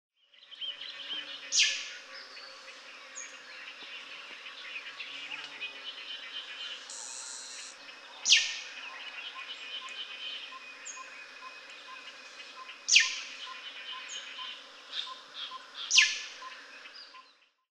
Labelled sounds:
Common Square-tailed Drongo (Dicrurus ludwigii)
- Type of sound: call
- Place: Kasanka National Park, Northern Province, Zambia
- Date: 2016-09-22 07:00